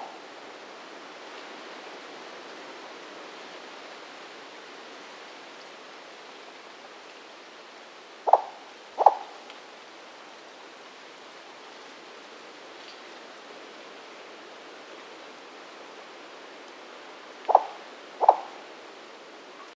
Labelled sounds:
Cinnabar Boobook (Ninox ios)
- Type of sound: song